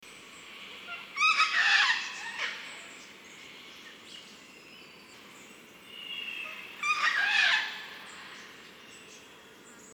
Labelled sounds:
Sulphur-crested Cockatoo (Cacatua galerita)
- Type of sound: call
- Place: Sherbrooke Forest, Belgrave, Victoria, Australia
- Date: 2012-01-01 08:42